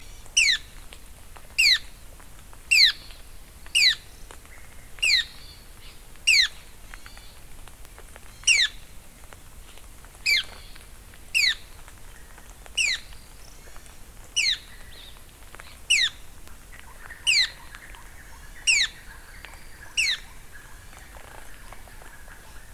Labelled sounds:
White-whiskered Spinetail (Synallaxis candei)
- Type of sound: call
- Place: Guadeloupe area, Lara, Venezuela
- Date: 2000-07-22 09:00
- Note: ID certainty 100%. (Archiv. tape 111 side A track 36 seq. A)